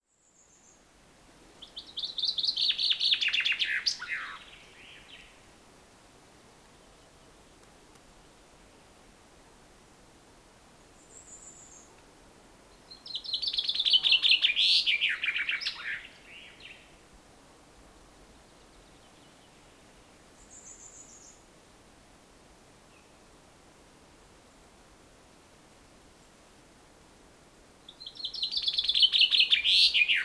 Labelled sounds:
Common Chaffinch (Fringilla coelebs)
- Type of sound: song
- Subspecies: moreletti
- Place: Azores, Portugal
- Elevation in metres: 500
- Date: 2015-07-04 14:00